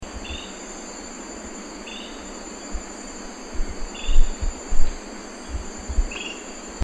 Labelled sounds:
Eared Pygmy Tyrant (Myiornis auricularis)
- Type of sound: song
- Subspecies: cinereicollis
- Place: Porto Seguro, Bahia, Brazil
- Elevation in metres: 80
- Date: 2012-10-16 06:30
- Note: FNJV 29842 - Casa da Floresta